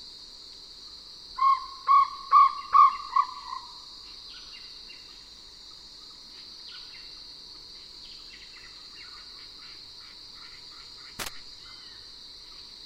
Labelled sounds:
Jungle Owlet (Glaucidium radiatum)
- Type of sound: call